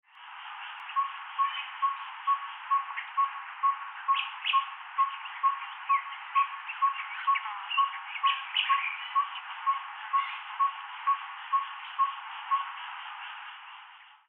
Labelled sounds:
Yellow-rumped Tinkerbird (Pogoniulus bilineatus)
- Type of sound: call
- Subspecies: jacksoni
- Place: Gwassi Hills, Kenya
- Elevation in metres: 2100
- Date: 2015-10-28 10:15